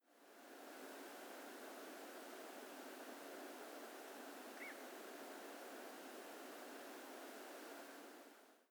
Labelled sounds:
Little Bittern (Ixobrychus minutus)
- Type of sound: flight call, nocturnal flight call
- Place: Tychy Hetmańska (near Tychy), Tychy, śląskie, Poland
- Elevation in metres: 260
- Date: 2020-08-25 00:31